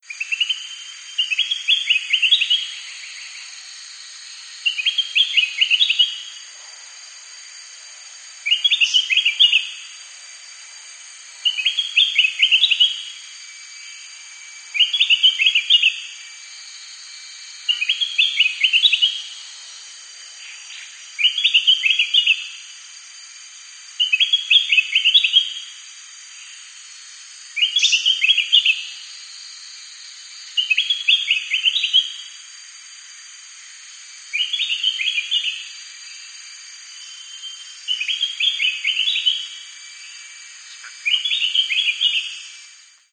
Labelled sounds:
Spectacled Bulbul (Ixodia erythropthalmos)
- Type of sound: song
- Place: Panti Bird Sanctuary, Johor, Malaysia
- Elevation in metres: 30
- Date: 2019-06-29 09:30